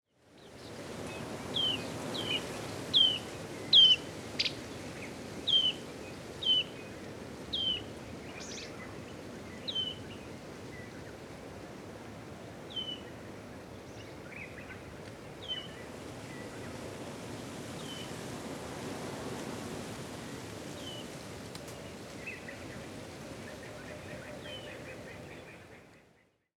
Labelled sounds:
Cape White-eye (Zosterops virens)
- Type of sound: call
- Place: Makhado Local Municipality (near Louis Trichardt), Vhembe District Municipality, Limpopo, South Africa
- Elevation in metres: 1100
- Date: 2023-09-02 08:30